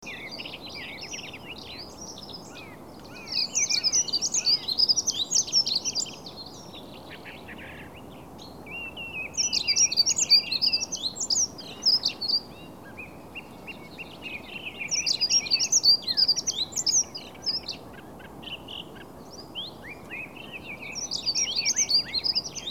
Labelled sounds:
Dunnock (Prunella modularis)
- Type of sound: song
- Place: La Vanoise National Park (near Termignon), Savoie, Rhone-Alpes, France
- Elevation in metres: 2000
- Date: 1997-05-09 08:30